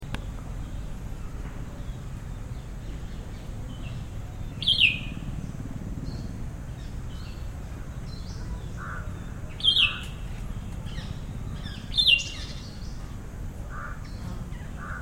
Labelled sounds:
Red-whiskered Bulbul (Pycnonotus jocosus)
- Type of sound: call
- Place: Dehradun, Dehradun, Uttarakhand, India
- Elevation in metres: 600
- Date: 2013-03-08 16:00